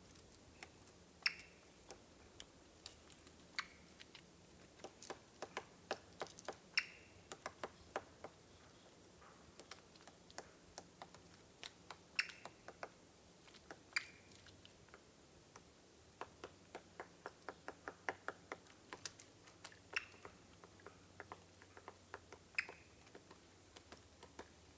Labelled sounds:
Black-backed Woodpecker (Picoides arcticus)